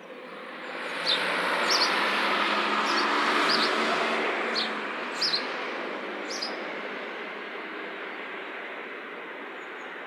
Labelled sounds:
House Sparrow (Passer domesticus)
- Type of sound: call